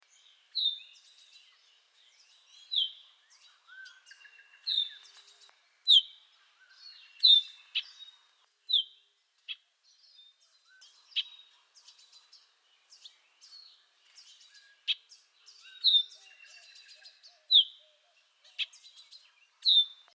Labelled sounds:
Elegant Euphonia (Chlorophonia elegantissima)
- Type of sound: call
- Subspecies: elegantissima
- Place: Reserva Ecológica Sierra de San Juan--La Noria, Nayarit, Mexico
- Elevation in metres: 1300
- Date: 2019-04-26 08:46
- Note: calls of two types